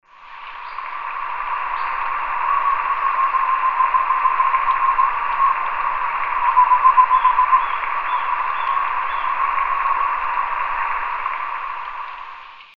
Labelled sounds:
Spot-winged Wood Quail (Odontophorus capueira)
- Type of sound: song
- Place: PN Itatiaia-Hotel Simon, Rio de Janeiro, Brazil
- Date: 2004-02-25